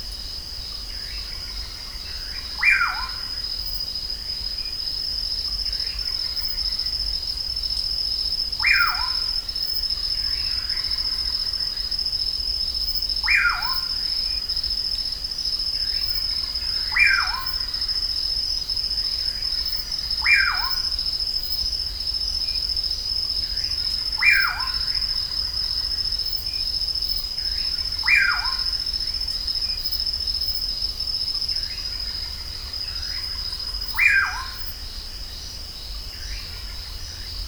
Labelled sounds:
Pauraque (Nyctidromus albicollis)
- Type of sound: song